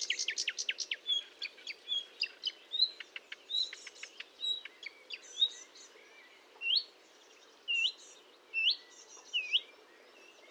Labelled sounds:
Marsh Warbler (Acrocephalus palustris)
- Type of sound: song